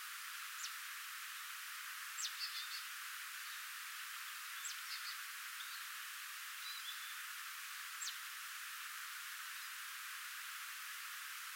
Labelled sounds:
Marsh Tit (Poecile palustris)
- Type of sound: call